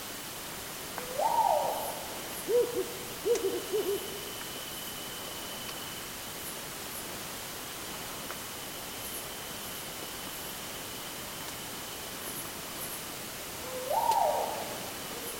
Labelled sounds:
African Wood Owl (Strix woodfordii)
- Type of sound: call
- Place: Dibililo camp, Mafwemiro forest, Mpwapwa, Dodoma Region, Tanzania
- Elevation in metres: 1972
- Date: 2019-06-02 22:09